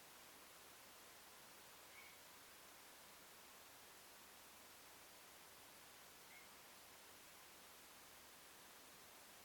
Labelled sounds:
Grey Heron (Ardea cinerea)
- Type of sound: nocturnal flight call
- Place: Wilhelminaoord, Westerveld, Drenthe, Netherlands
- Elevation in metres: 10
- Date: 2022-08-11 02:46